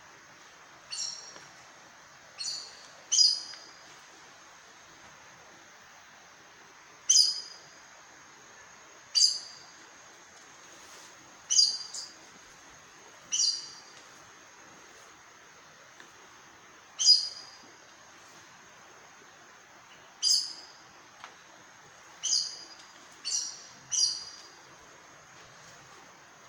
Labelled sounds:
Collared Aracari (Pteroglossus torquatus)
- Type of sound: song